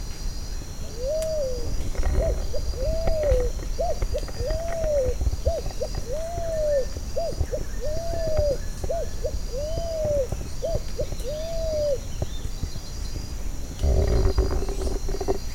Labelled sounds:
Pale-vented Pigeon (Patagioenas cayennensis)
- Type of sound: song
- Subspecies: andersoni
- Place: Morelia, Caquetá, Colombia
- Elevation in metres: 280
- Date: 2015-12-13 06:18
- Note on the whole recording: Transformed from WAV to MP3 and amplified